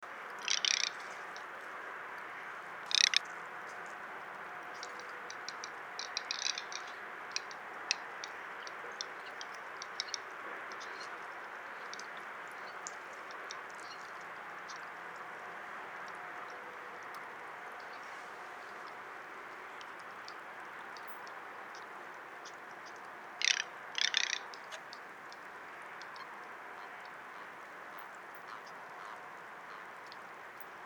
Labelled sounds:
Garganey (Spatula querquedula)
- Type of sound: call
- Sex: male
- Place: Gentbrugse Meersen (north), Gent, Oost-Vlaanderen, Belgium
- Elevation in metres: 0
- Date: 2020-04-09